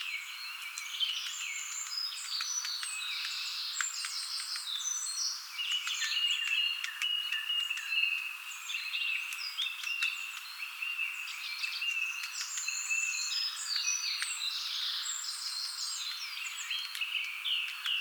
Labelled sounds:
Great Spotted Woodpecker (Dendrocopos major)